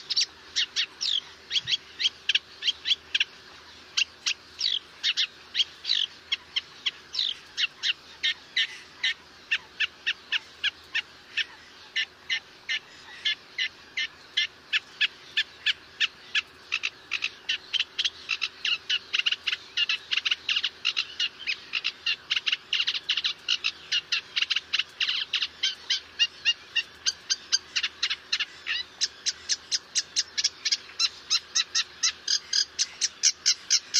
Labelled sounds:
African Reed Warbler (Acrocephalus baeticatus)
- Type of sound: song